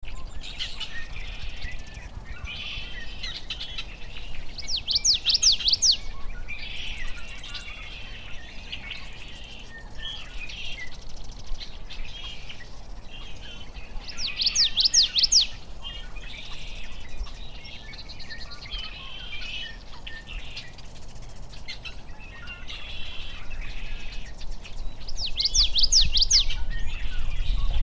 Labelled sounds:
Common Yellowthroat (Geothlypis trichas)
- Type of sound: song
- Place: Yolo Bypass Wildlife Area, Yolo County, CA, United States
- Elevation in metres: 10
- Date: 2015-04-10 10:30